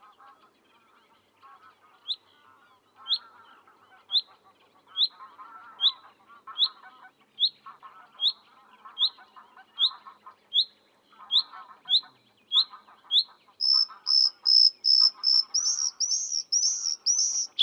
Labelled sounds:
Bluethroat (Luscinia svecica)
- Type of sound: song